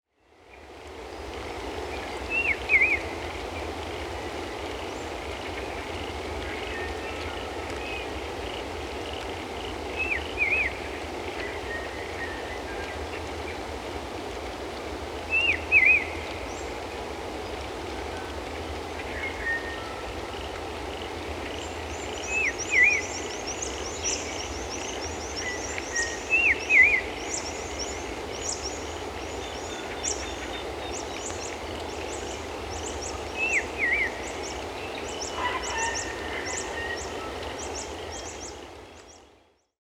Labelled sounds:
Dusky Robin (Melanodryas vittata)
- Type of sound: song
- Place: Lune River, Huon Valley Council, Tasmania, Australia
- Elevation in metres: 50
- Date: 2020-11-18 17:00